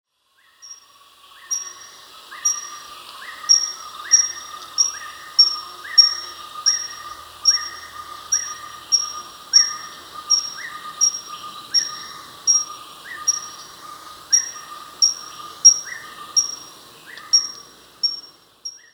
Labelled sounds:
Pale-legged Leaf Warbler (Phylloscopus tenellipes)
- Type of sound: call
- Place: Khao Yai National Park, Nakhon Ratchasima, Thailand
- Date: 2003-03-16